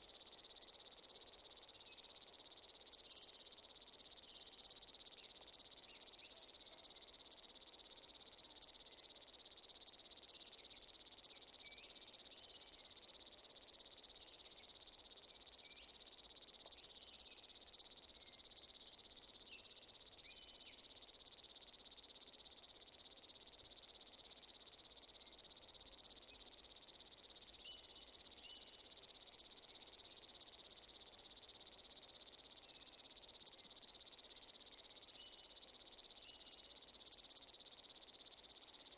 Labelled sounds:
River Warbler (Locustella fluviatilis)
- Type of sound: song